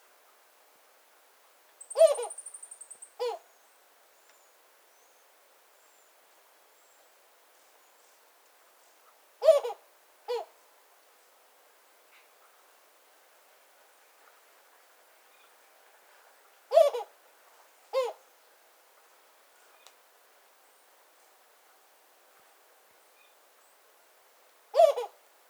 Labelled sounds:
Jocotoco Antpitta (Grallaria ridgelyi)
- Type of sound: call
- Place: Zamora-Chinchipe: Tapichalaca reserve, Ecuador
- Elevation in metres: 2500
- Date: 2023-12-25 07:30